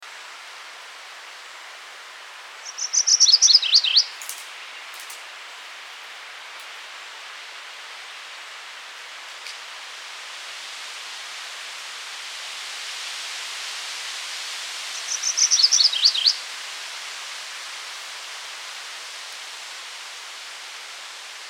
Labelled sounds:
MacGillivray's Warbler (Geothlypis tolmiei)
- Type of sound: song
- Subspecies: tolmiei
- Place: Wenas Campground, WA, United States
- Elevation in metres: 750
- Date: 2015-06-19 10:57
- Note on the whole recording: Same bird as XC269183